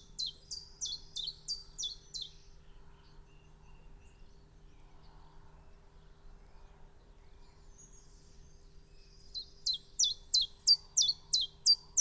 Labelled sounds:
Common Chiffchaff (Phylloscopus collybita)
- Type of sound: song